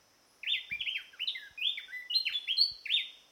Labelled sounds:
Grey-breasted Wood Wren (Henicorhina leucophrys)
- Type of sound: song
- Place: Selvatura, Monteverde, Provincia de Guanacaste, Costa Rica
- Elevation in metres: 1600
- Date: 2019-02-15 12:23